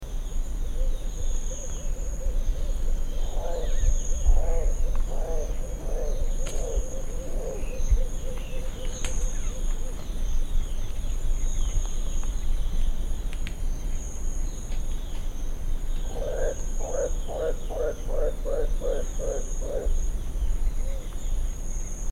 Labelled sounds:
Micronesian Imperial Pigeon (Ducula oceanica)
- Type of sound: call
- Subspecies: monacha
- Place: Ngarmeduu Bay Conservation Area, Koror, Palau
- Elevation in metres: 10